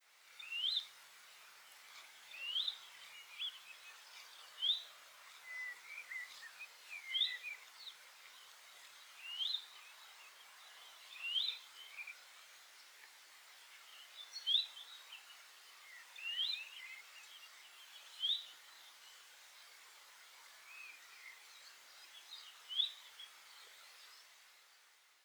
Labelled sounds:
Common Redstart (Phoenicurus phoenicurus)
- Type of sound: alarm call
- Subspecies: phoenicurus
- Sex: male
- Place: La Rivière, Chézery-Forens, Ain, France
- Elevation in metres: 700
- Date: 2014-06-22 16:00
- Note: Male alarming in a garden, sounding remarkably like a Western Bonelli's Warbler here. Background noise from river partially filtered out